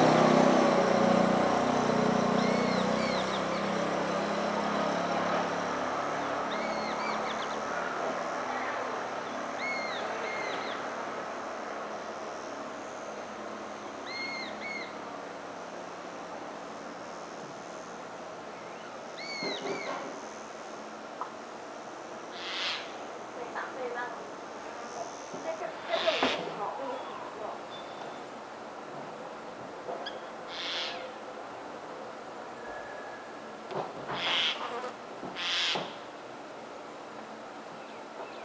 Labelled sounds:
Eurasian Jay (Garrulus glandarius)
- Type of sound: call
- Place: Alishan National Forest Recreation Area, Chiayi County, Taiwan Province, Taiwan
- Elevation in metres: 2300
- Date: 2021-10-10 11:15